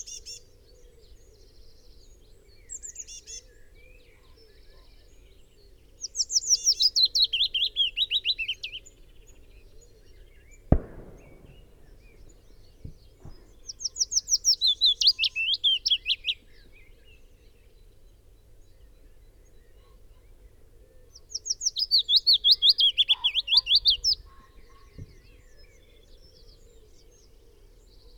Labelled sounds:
Willow Warbler (Phylloscopus trochilus)
- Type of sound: song